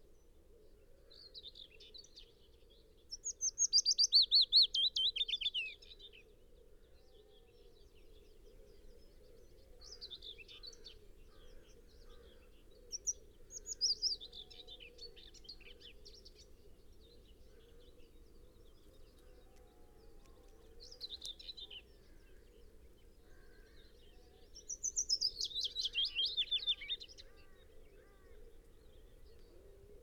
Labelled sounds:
Willow Warbler (Phylloscopus trochilus)
- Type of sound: song